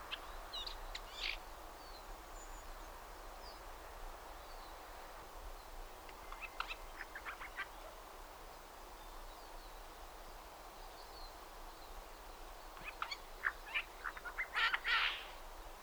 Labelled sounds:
Eurasian Jay (Garrulus glandarius)